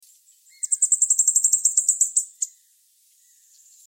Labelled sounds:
Appert's Tetraka (Xanthomixis apperti)
- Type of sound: song
- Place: Zombitse NP, Toliara Prov., Madagascar
- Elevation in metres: 800
- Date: 2010-11-10 9:48